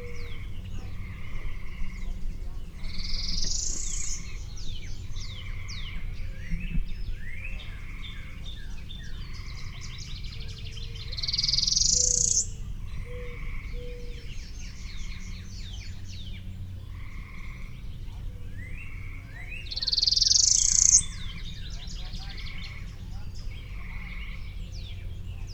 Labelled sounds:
Northern Parula (Setophaga americana)
- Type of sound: song